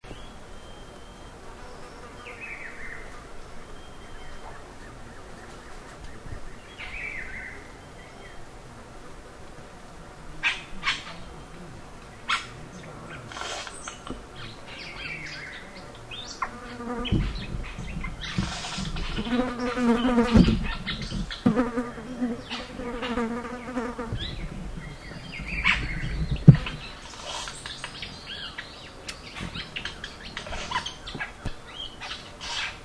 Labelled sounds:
Yellow-rumped Cacique (Cacicus cela)
- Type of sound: song
- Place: Puerto Lopez, Meta, Colombia
- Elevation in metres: 170
- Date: 2013-03-04 13:00